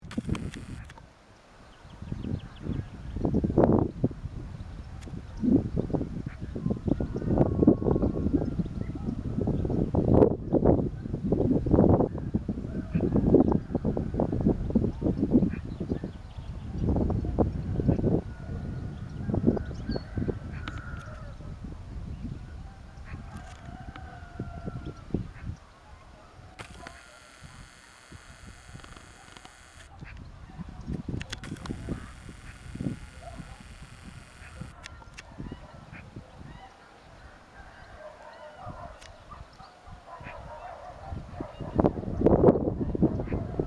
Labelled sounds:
European Goldfinch (Carduelis carduelis)
- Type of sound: song
- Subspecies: carduelis
- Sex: male
- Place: Toky, Pidvolochys'kyi district, Ternopil's'ka oblast, Ukraine
- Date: 2017-03-14 12:41